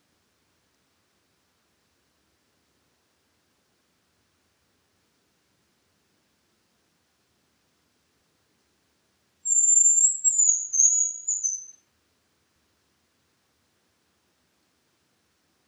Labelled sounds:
Hazel Grouse (Tetrastes bonasia)
- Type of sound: song